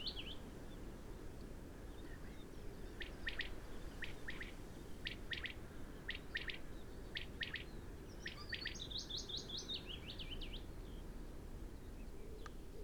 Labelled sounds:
Common Quail (Coturnix coturnix)
- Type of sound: call